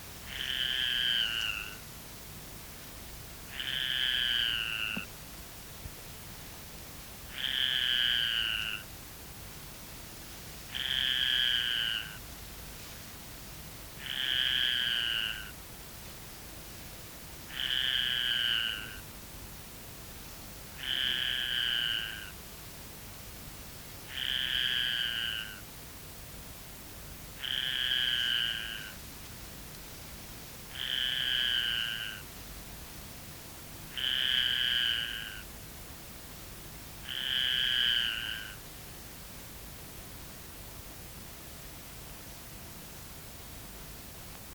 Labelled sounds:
Ocellated Crake (Micropygia schomburgkii)
- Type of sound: song